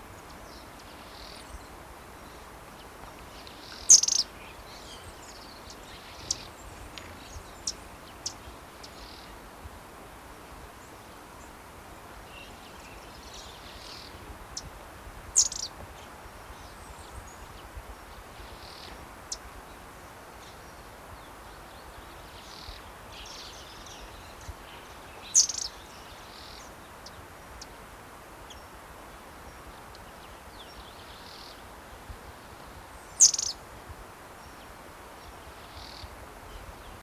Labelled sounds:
Cinnamon Flycatcher (Pyrrhomyias cinnamomeus)
- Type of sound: call